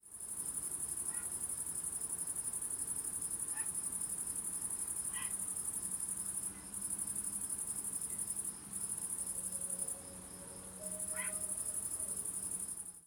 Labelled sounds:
Grey Heron (Ardea cinerea)
- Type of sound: nocturnal flight call
- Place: Montpellier, Hérault, Languedoc-Roussillon, France
- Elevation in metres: 50
- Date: 2020-08-09 03:00
- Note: at least two birds